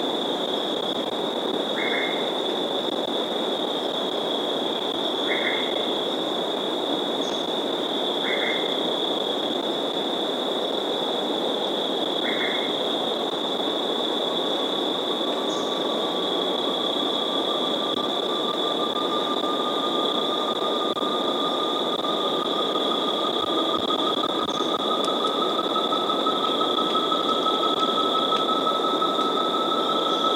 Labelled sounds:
Schwartz's Antthrush (Chamaeza turdina)